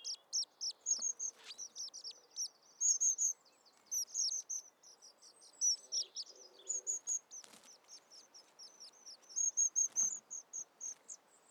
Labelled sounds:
Long-tailed Tit (Aegithalos caudatus)